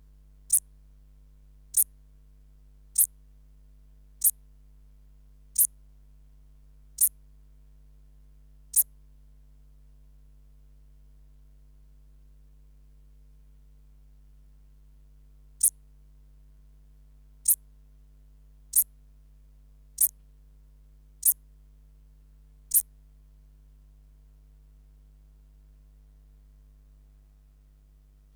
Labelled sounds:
Uvarov's Marbled Bush-cricket (Eupholidoptera uvarovi)
- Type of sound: calling song